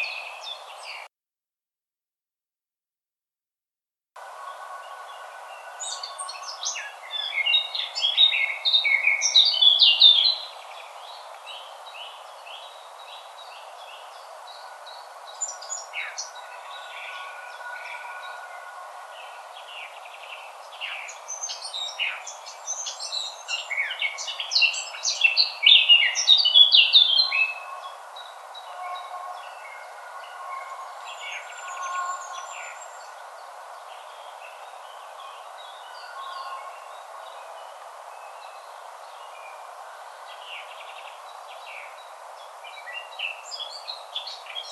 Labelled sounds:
Eurasian Blackcap (Sylvia atricapilla)
- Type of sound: song